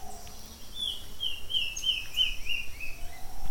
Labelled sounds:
Brown-billed Scythebill (Campylorhamphus pusillus)
- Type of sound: song
- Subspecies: borealis
- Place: El Copal, Costa Rica
- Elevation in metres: 1000
- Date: 2020-03-11 09:30